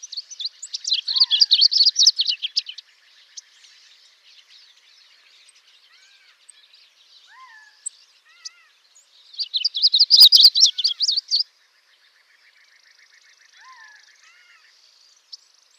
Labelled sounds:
Audubon's Warbler (Setophaga auduboni)